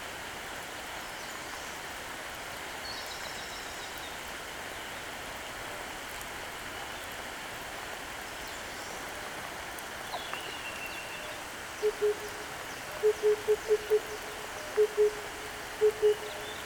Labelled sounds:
Oriental Cuckoo (Cuculus optatus)
- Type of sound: song